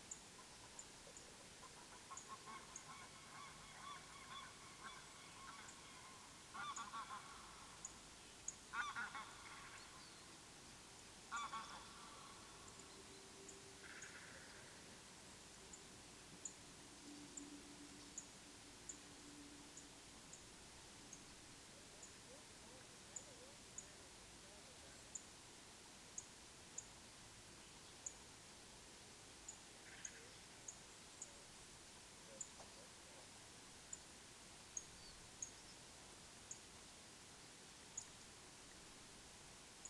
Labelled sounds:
Rustic Bunting (Emberiza rustica)